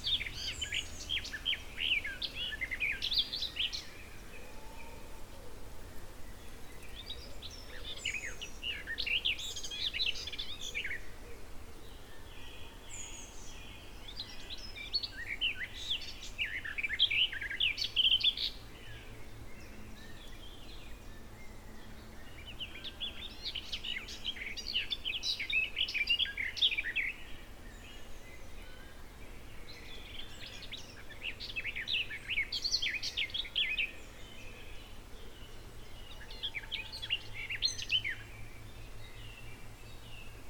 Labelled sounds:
Garden Warbler (Sylvia borin)
- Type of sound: song